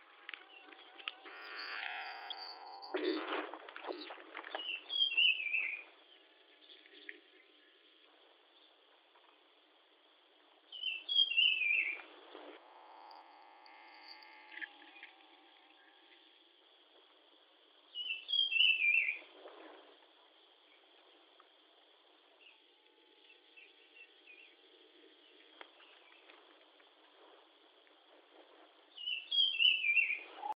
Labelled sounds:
Brown-cheeked Fulvetta (Alcippe poioicephala)
- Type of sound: call